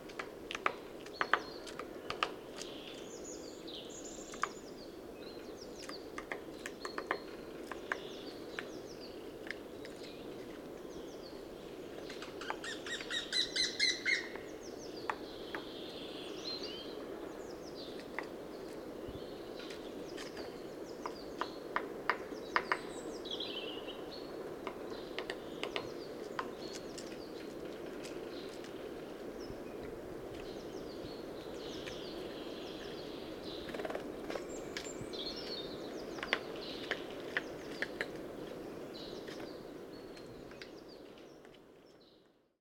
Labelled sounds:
Lesser Spotted Woodpecker (Dryobates minor)